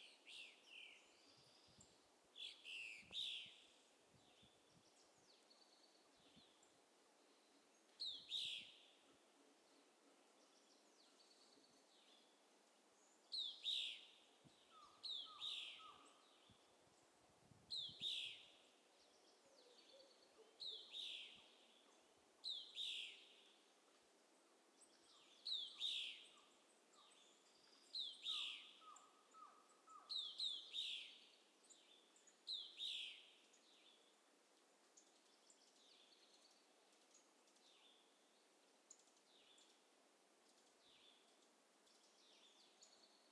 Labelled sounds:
Hooded Grosbeak (Hesperiphona abeillei)